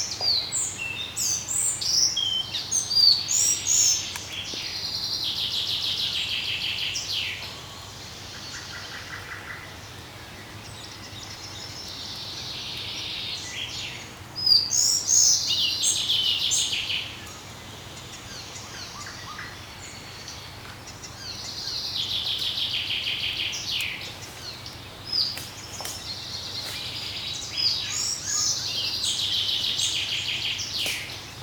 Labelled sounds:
Collared Flycatcher (Ficedula albicollis)
- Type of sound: song